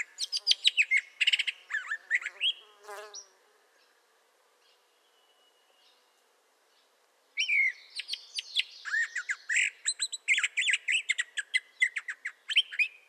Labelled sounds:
Curve-billed Thrasher (Toxostoma curvirostre)